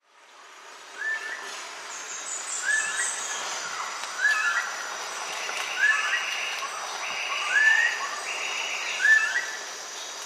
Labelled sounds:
Rufous-collared Kingfisher (Actenoides concretus)
- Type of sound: song
- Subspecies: concretus
- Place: Panti Bird Sanctuary, Johor, Malaysia
- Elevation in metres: 10
- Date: 2019-06-01 07:30